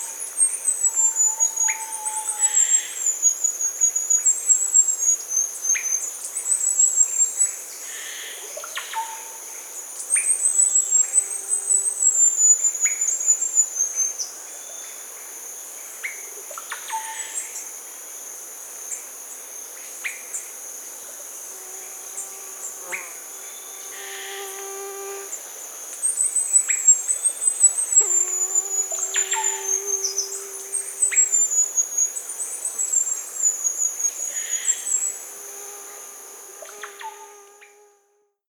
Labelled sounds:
Golden-eyed Flowerpiercer (Diglossa glauca)
- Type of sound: song